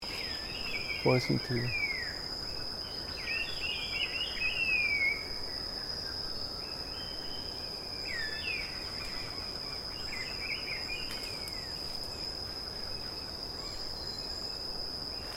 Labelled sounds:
Honeyguide Greenbul (Baeopogon indicator)
- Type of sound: song
- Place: Mbam et Djerem National Park, WCS research station for Chimpanzee studies, main camp, Cameroon
- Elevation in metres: 750
- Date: 2019-03-04 07:00
- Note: Probably same males as XC482591, because I made the recording four minutes after. Same habitat conditions